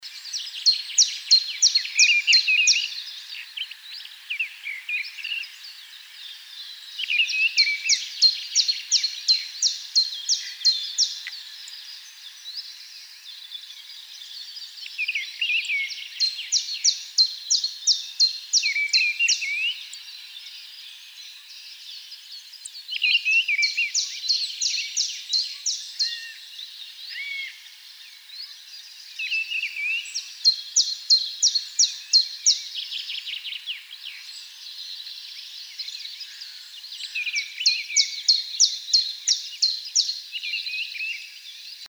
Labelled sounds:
Common Chiffchaff (Phylloscopus collybita)
- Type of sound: song
- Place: Meadow Nannhofen, Oberbayern, Bayern, Germany
- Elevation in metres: 550
- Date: 2018-04-22 06:30